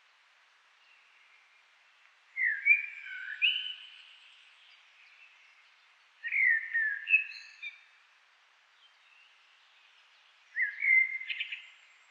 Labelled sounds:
Common Blackbird (Turdus merula)
- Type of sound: song